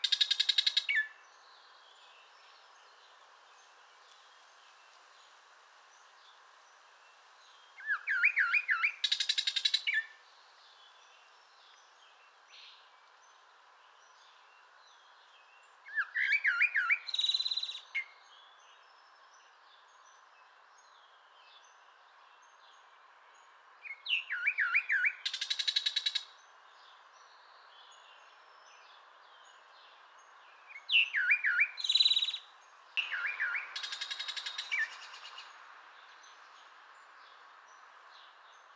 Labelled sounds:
Blue Mockingbird (Melanotis caerulescens)
- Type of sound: song